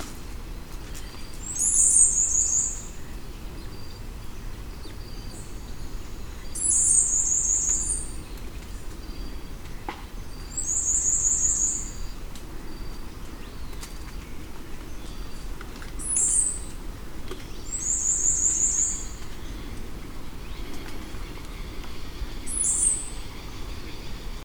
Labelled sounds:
Temminck's Seedeater (Sporophila falcirostris)
- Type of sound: song